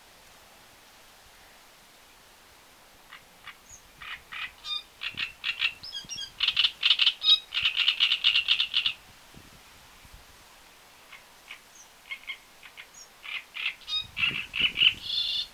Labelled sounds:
Great Reed Warbler (Acrocephalus arundinaceus)
- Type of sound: song